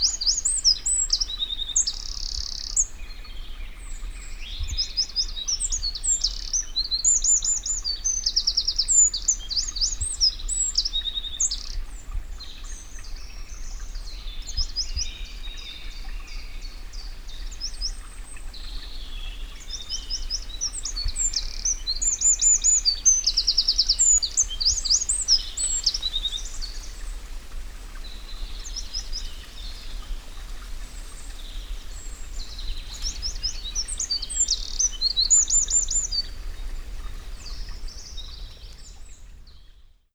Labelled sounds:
Eurasian Wren (Troglodytes troglodytes)
- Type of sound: song